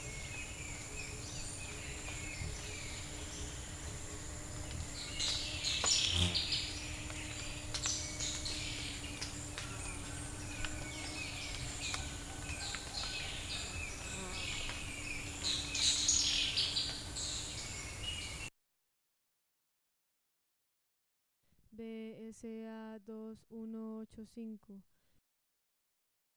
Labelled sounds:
Golden-headed Manakin (Ceratopipra erythrocephala)